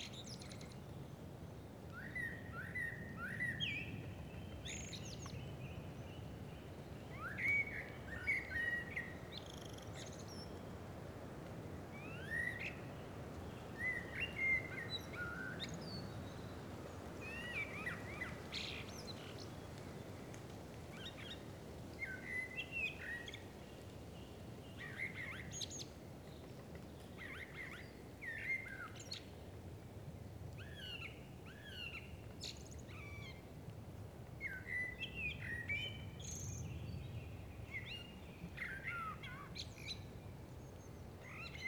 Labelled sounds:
Common Blackbird (Turdus merula)
- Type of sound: song